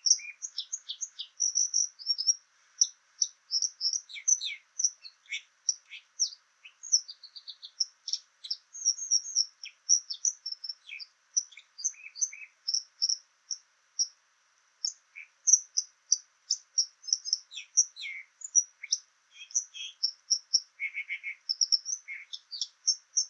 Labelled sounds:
White-throated Dipper (Cinclus cinclus)
- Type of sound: song